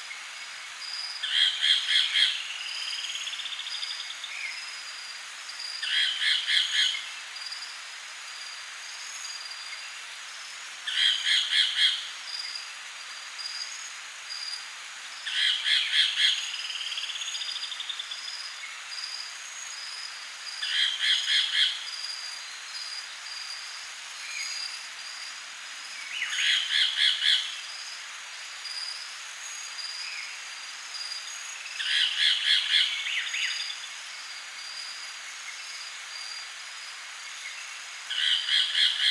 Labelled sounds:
Pernambuco Foliage-gleaner (Automolus lammi)